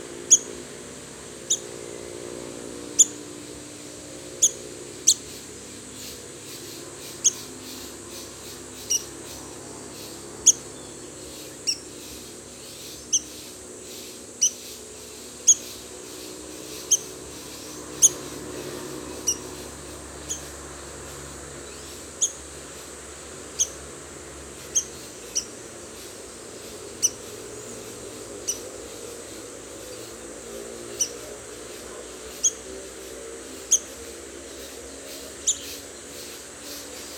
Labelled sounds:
Seven-colored Tanager (Tangara fastuosa)
- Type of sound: call
- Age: adult
- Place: Areia, Areia, Paraíba, Brazil
- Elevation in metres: 600
- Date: 2023-03-12 11:00